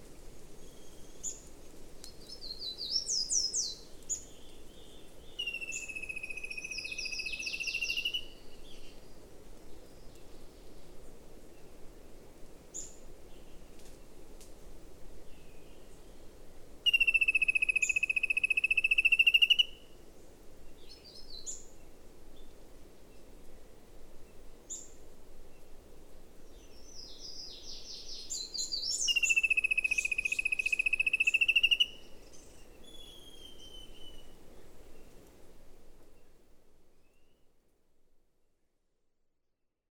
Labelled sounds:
Rufous-capped Antthrush (Formicarius colma)
- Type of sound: song